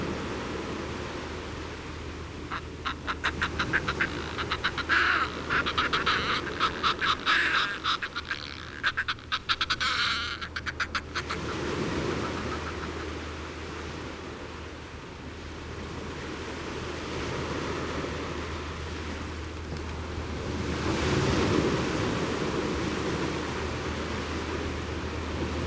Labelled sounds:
Northern Fulmar (Fulmarus glacialis)
- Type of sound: call
- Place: Scarborough District (near Whitby), North Yorkshire, England, United Kingdom
- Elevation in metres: 20